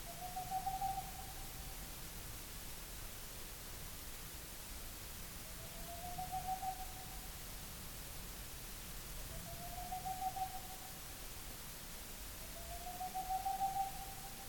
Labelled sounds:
Boreal Owl (Aegolius funereus)
- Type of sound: song